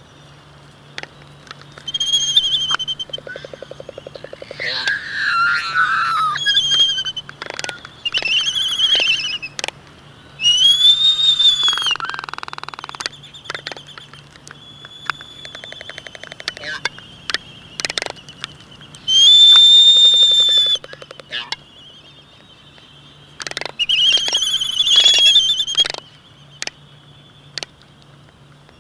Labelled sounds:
Laysan Albatross (Phoebastria immutabilis)